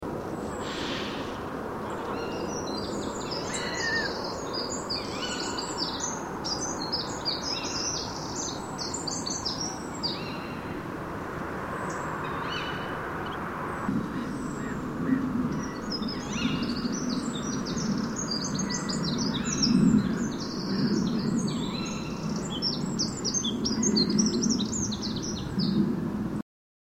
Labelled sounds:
Tawny Owl (Strix aluco)
- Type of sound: call
- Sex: female
- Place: Birieux, La Dombes, Ain, France
- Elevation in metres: 280
- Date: 2018-09-29 07:00